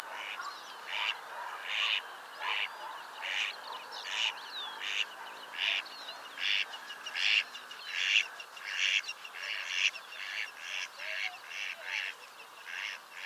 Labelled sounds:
Mexican Duck (Anas diazi)
- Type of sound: call, flight call
- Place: Parque Estatal Sierra Morelos, Toluca de Lerdo, Toluca, Estado de México, Mexico
- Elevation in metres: 2700
- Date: 2021-08-19 07:30